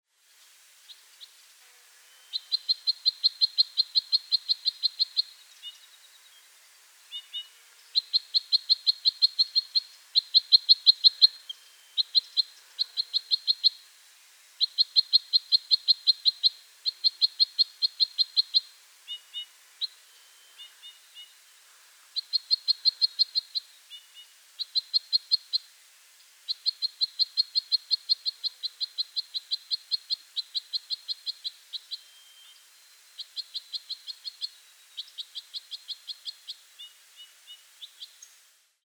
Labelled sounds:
Two-barred Crossbill (Loxia leucoptera)
- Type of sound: call
- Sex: male
- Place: Parc national des Grands-Jardins, Charlevoix, Québec, Canada
- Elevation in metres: 700
- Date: 2014-07-13 05:50
- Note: One adult male calling with a female nearby. Habitat: mature coniferous forest